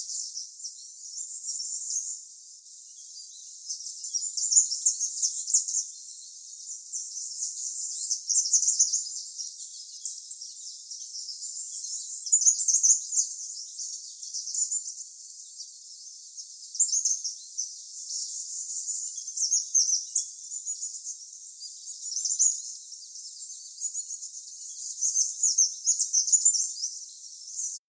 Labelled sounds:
American Goldfinch (Spinus tristis)
- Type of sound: call